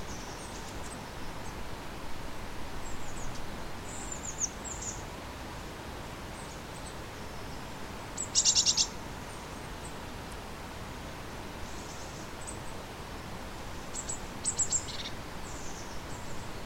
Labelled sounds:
Eurasian Blue Tit (Cyanistes caeruleus)
- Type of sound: call